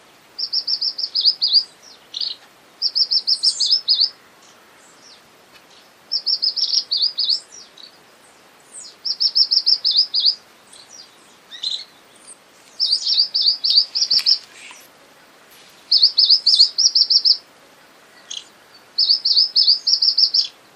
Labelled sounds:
Tropical Gnatcatcher (Polioptila plumbea)
- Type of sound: song
- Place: Sítio Pau Preto, Potengi-CE, Ceará, Brazil
- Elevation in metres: 550
- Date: 2019-01-06 11:12